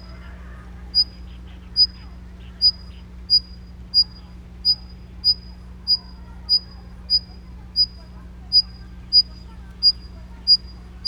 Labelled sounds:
Daurian Redstart (Phoenicurus auroreus)
- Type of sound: call